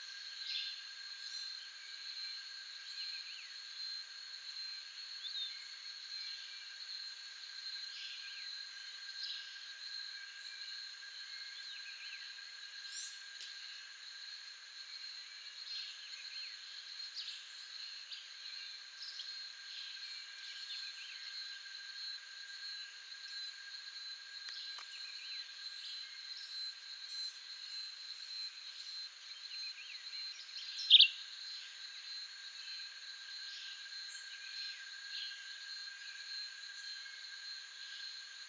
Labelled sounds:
Yellow-green Vireo (Vireo flavoviridis)
- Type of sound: song